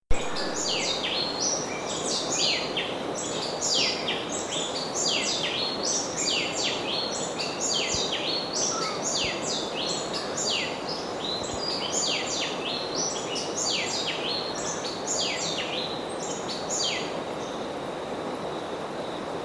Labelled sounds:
Giant Sunbird (Dreptes thomensis)
- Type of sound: song
- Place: Monte Carmo, Sao Tome
- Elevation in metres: 130
- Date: 2016-08-08 18:00